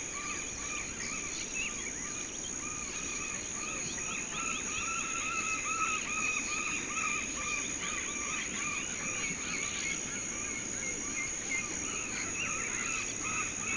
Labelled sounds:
Red-bellied Macaw (Orthopsittaca manilatus)
- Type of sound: flight call